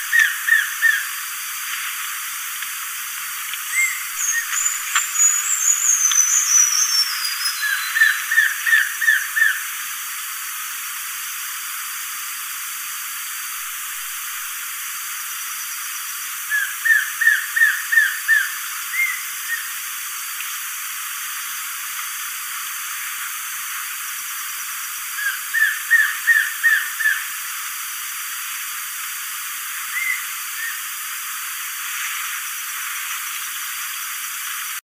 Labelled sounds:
White-bearded Antshrike (Biatas nigropectus)
- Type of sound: song